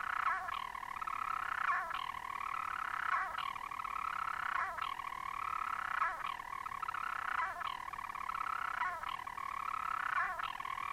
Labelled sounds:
European Storm Petrel (Hydrobates pelagicus)
- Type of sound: song